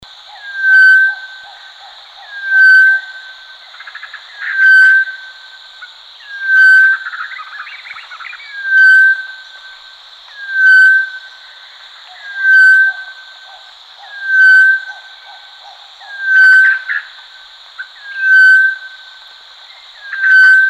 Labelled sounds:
East Coast Boubou (Laniarius sublacteus)
- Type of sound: song
- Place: Amani Mountain Reserve, Tanga, Tanzania
- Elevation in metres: 1100
- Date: 1999-09-11 07:45